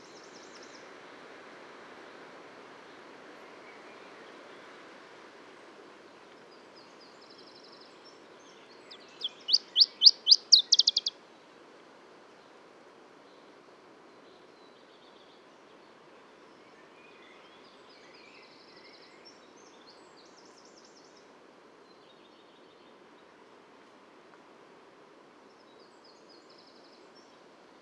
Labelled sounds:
Iberian Chiffchaff (Phylloscopus ibericus)
- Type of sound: song